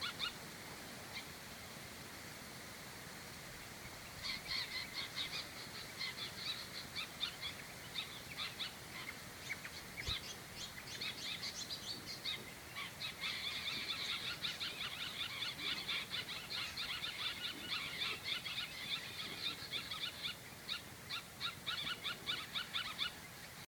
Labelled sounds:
Yellow-tinted Honeyeater (Ptilotula flavescens)
- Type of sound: alarm call